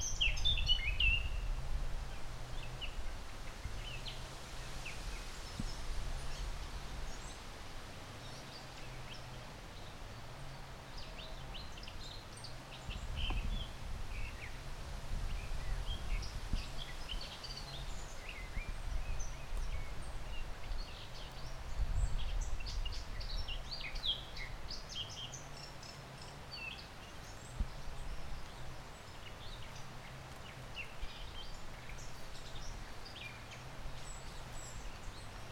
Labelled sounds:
Eurasian Blackcap (Sylvia atricapilla)
- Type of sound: song